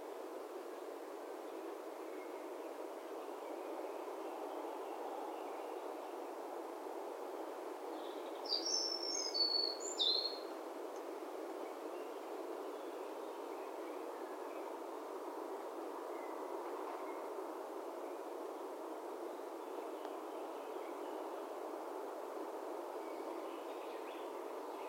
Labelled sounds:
European Robin (Erithacus rubecula)
- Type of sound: song